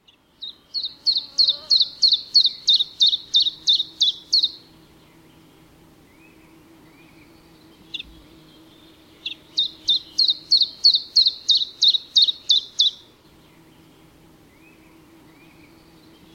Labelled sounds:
Common Chiffchaff (Phylloscopus collybita)
- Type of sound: song
- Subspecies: abietinus
- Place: Appuljärvi, Vehmaa, Vakka-Suomi, Finland
- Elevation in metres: 30
- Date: 2011-06-05 07:00